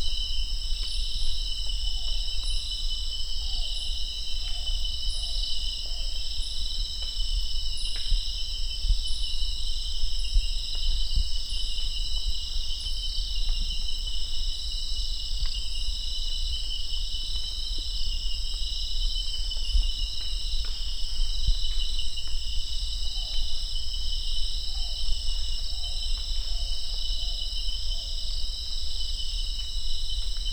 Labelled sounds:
Sjöstedt's Barred Owlet (Glaucidium sjostedti)